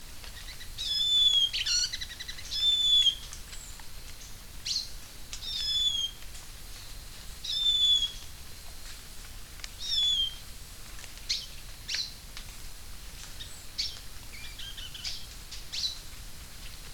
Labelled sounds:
Unicolored Antwren (Myrmotherula unicolor)
- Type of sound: song
- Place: Itapoá - Volta Velha, Santa Catarina, Brazil
- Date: 2004-08-10 08:30
- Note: ID certainty 100%. (Archiv. tape 334 side A track 17 seq. A)